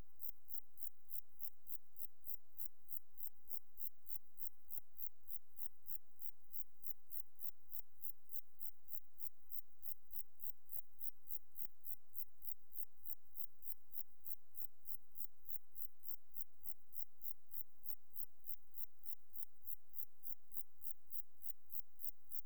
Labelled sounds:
Basque Bush-cricket (Zeuneriana abbreviata)
- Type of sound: calling song